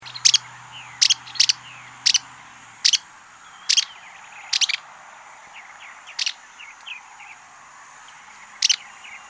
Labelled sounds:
Tawny-crowned Pygmy Tyrant (Euscarthmus meloryphus)
- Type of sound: song
- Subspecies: paulus
- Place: Sanare quarry, Lara, Venezuela
- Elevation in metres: 1100
- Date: 2009-02-20